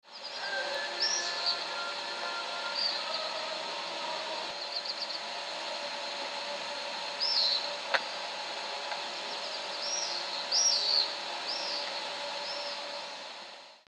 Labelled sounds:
Pallid Swift (Apus pallidus)
- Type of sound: call
- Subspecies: brehmorum
- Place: Uludag, Turkey
- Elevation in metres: 1850
- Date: 2007-05-06 13:00
- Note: Rather poor quality, recorded using camcorder